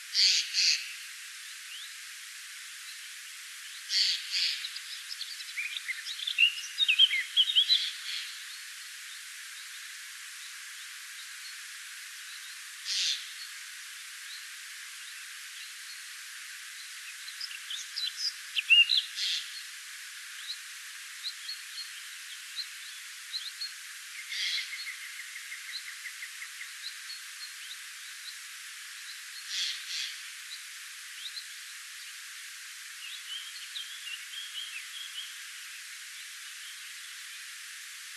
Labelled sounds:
Eurasian Jay (Garrulus glandarius)